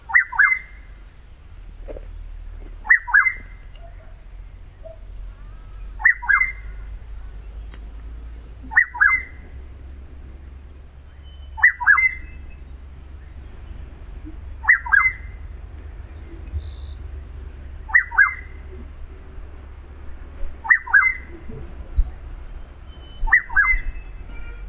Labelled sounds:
Black-streaked Scimitar Babbler (Erythrogenys gravivox)
- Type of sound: song
- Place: Liangshan Yizuzizhizhou, Sichuan Sheng, China
- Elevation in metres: 1200
- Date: 2013-06-13 10:00